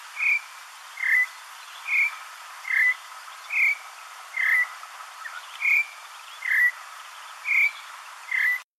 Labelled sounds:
Red-capped Robin-Chat (Cossypha natalensis)
- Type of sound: call
- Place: Port Alfred, Eastern Cape, South Africa
- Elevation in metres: 0
- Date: 2015-04-02 10:49